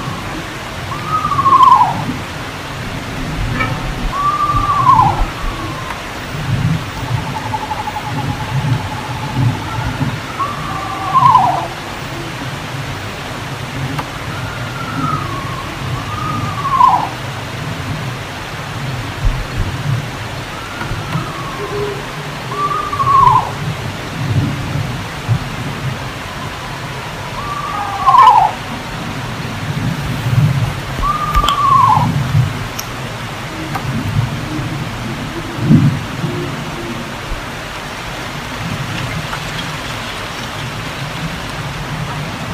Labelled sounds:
Eastern Screech Owl (Megascops asio)
- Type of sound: song